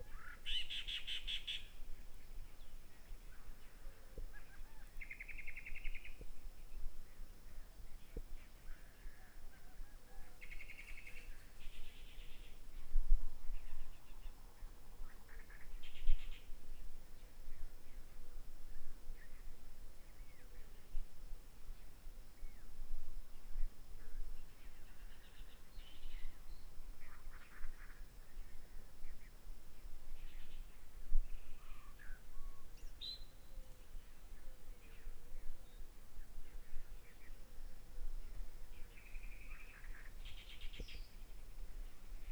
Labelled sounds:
Long-tailed Mockingbird (Mimus longicaudatus)
- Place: Chongoyape (near Huaca Blanca), Chiclayo, Lambayeque, Peru
- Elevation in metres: 240
- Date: 2021-12-21 05:30